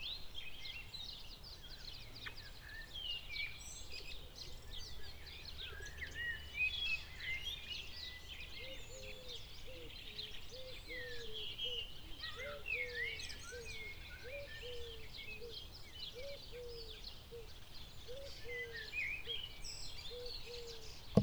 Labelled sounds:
Eurasian Collared Dove (Streptopelia decaocto)
- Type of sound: song